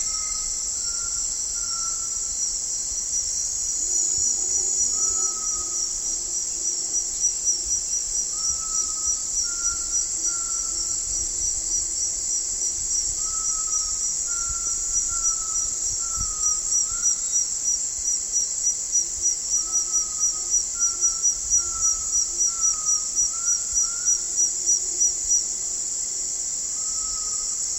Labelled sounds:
Tawny-faced Quail (Rhynchortyx cinctus)
- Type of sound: song
- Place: La Ceiba Camp, Saslaya NP, BOSAWAS, Nicaragua
- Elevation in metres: 500
- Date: 2015-04-20 18:00
- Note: Primary forest ground